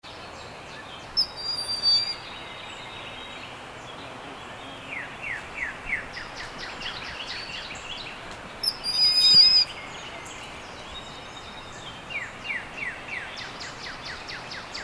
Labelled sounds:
Broad-winged Hawk (Buteo platypterus)
- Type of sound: call
- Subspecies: platypterus
- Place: Knoxville, Tennessee, United States
- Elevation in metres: 300
- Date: 2013-04-18 10:30
- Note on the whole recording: Four recordings of one bird pasted together. It was given in flight as well as from a dead snag. I only saw the one bird while I was recording this